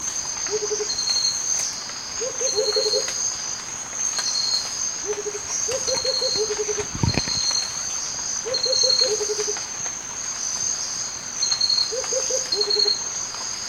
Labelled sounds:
Rufous Motmot (Baryphthengus martii)
- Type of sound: song
- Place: El Placer, Esmeraldas, Ecuador
- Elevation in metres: 600
- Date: 1992-12-15 06:00
- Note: ID certainty 100%. (Archiv. tape 22 side A track 3 seq. A)